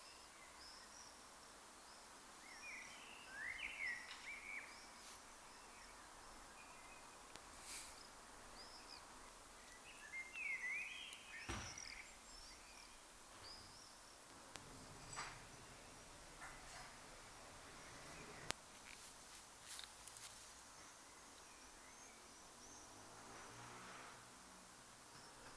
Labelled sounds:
Common Swift (Apus apus)